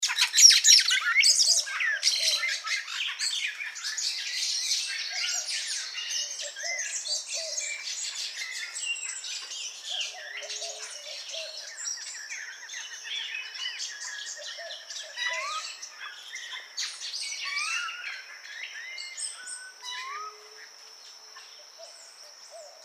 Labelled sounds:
Clay-colored Thrush (Turdus grayi)
- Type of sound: call, song
- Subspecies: linnaei
- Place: between Jaltenango and Finca Prusia, Chiapas, Mexico
- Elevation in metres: 700
- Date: 2015-03-22 09:16
- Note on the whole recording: 1st recording of these birds; three in chasing flights with a great outburst at start, joined by a fourth and at least a fifth behind me; song and calling, not sure how many are singing; all in close proximity; subspecies based on specimen from El Triunfo (A. R. Phillips, Known Birds Pt. II); other recording is XC335942